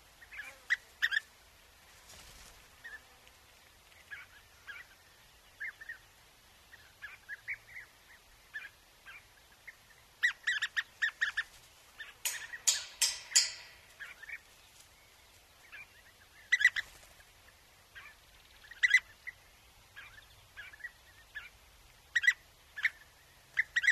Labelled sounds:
European Bee-eater (Merops apiaster)